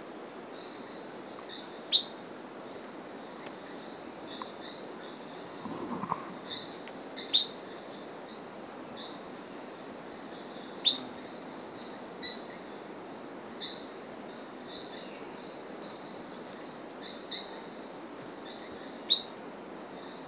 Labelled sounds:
Silver-beaked Tanager (Ramphocelus carbo)
- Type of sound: call